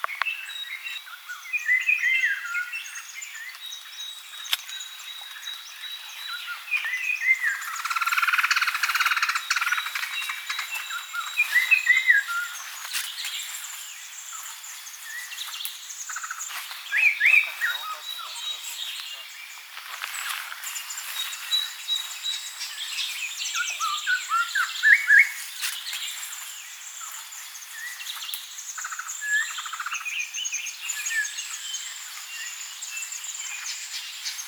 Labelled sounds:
Rwenzori Hill Babbler (Sylvia atriceps)
- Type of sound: song
- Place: Mubwindi Swamp Trail, Rubanda, Kisoro, Western Region, Uganda
- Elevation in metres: 2000
- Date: 2018-08-10 11:30
- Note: Single individual in dense bushes of primary montane forest, close to trail and about 1 km from Mubwindi swamp